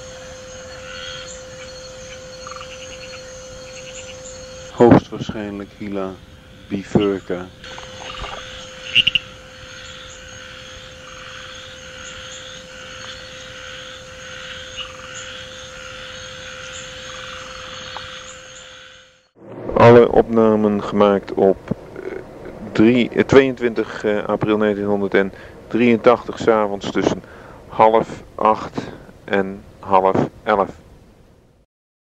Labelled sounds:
Dendropsophus bifurcus